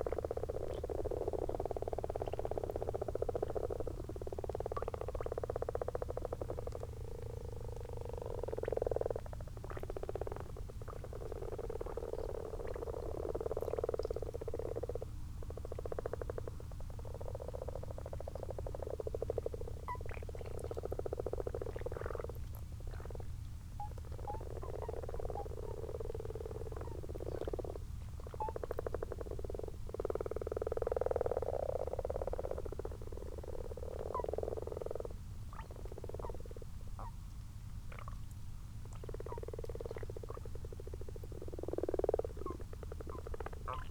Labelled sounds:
Common Frog (Rana temporaria)
- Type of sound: advertisement call